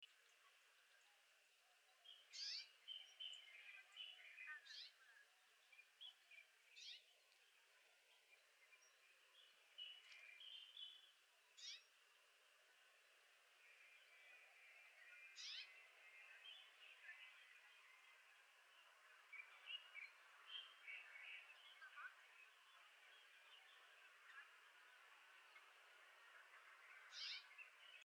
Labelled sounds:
Brambling (Fringilla montifringilla)
- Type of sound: call
- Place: Luojing Water Conservation Forest, Shanghai, China
- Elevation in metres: 0
- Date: 2022-11-06 07:23